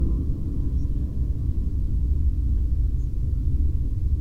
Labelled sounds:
Spotted Flycatcher (Muscicapa striata)
- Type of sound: nocturnal flight call
- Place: Rosslare Harbour, Wexford, County Wexford, Ireland
- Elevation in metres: 20
- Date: 2022-08-26 22:00